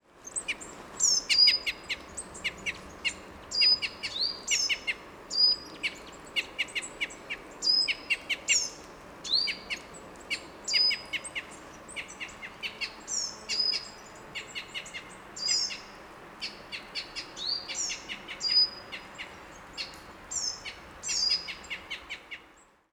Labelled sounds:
Red Crossbill (Loxia curvirostra)
- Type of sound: call
- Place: Holme Styes planatation, West Yorkshire, United Kingdom
- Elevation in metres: 380
- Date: 2024-03-12 11:38
- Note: Type N6 excitement calls